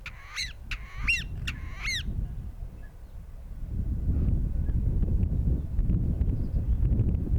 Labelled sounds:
Ground Woodpecker (Geocolaptes olivaceus)
- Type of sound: call
- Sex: male
- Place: Sani Pass road, Lesotho
- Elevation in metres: 2900
- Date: 2017-02-13 11:00
- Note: Recording unedited. It was very windy. Up to 6 birds present, but only one calling regularly. Territorial call, though rather subdued, from a large boulder